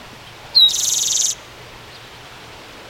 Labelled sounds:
Spotted Towhee (Pipilo maculatus)
- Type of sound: song
- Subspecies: falcinellus
- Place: Mather Lake, Sacramento County, California, United States
- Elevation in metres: 40
- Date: 2016-07-03 07:00